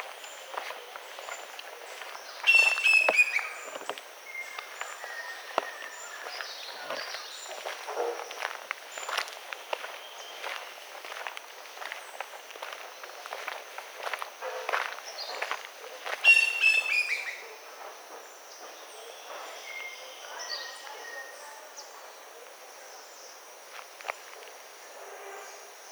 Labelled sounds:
Cinnamon Woodpecker (Celeus loricatus)
- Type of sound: song